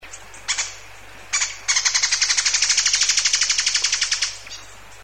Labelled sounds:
Buff-browed Foliage-gleaner (Syndactyla rufosuperciliata)
- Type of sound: Call
- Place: Tariquia, El Cajón, Tarija, Bolivia
- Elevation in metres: 725
- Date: 2004-10-08 10:00